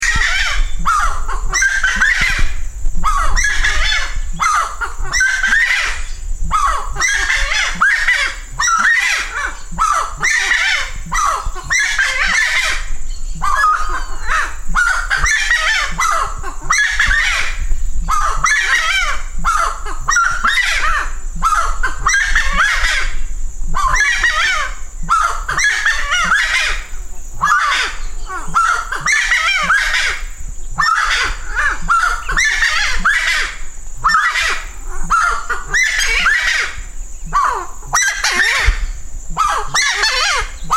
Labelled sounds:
Giant Wood Rail (Aramides ypecaha)
- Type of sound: song
- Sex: female, male
- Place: Brazil Estação de Pesquisa do Canguçu - Pium - Tocantins State, Brazil
- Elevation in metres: 180
- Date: 2009-11-06 09:00